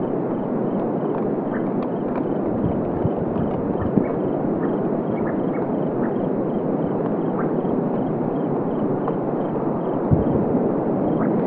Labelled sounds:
Mexican Whip-poor-will (Antrostomus arizonae)
- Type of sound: call
- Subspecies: arizonae
- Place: Madera Canyon, Santa Cruz Co., Arizona, United States
- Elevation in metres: 1500
- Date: 2015-06-03 20:00
- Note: Similar to XC34329 (Andrew Spencer). Territorial call?